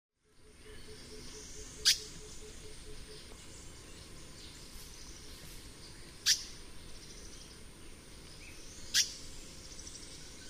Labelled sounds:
Crested Malimbe (Malimbus malimbicus)
- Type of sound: call
- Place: Atewa Range, Sagyimase, Ghana
- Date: 2022-03-11 10:30